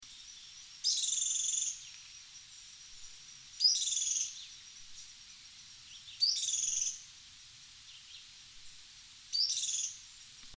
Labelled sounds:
White-lored Tyrannulet (Ornithion inerme)
- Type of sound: alarm call
- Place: Fazenda Rio Vermelho, Rio Bonito, RJ, Brazil
- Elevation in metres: 80
- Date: 2019-10-20 06:57